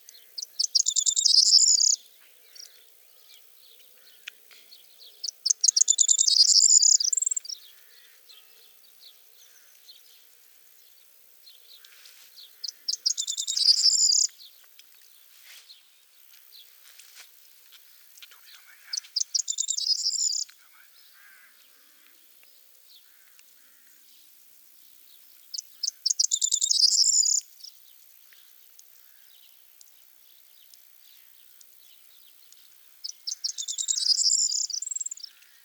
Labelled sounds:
Corn Bunting (Emberiza calandra)
- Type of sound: song